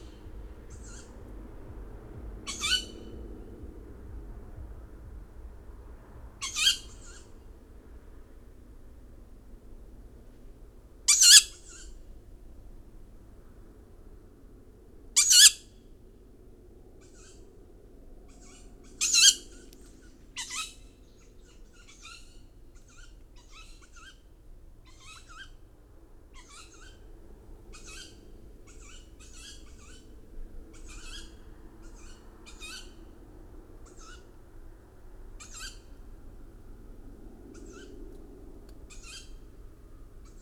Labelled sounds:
Tawny Owl (Strix aluco)
- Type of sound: call